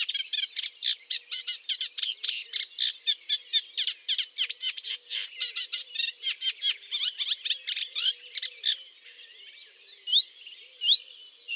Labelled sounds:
Eurasian Reed Warbler (Acrocephalus scirpaceus)
- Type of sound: song